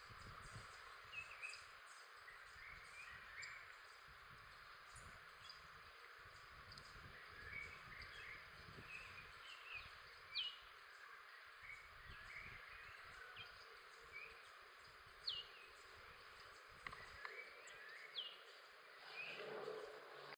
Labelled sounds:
Ruddy Foliage-gleaner (Clibanornis rubiginosus)
- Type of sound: call